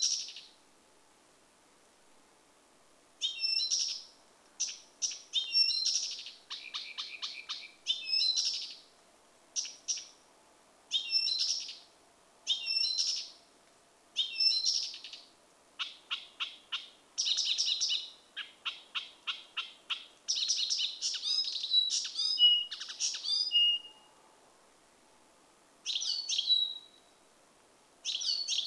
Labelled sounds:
Blyth's Reed Warbler (Acrocephalus dumetorum)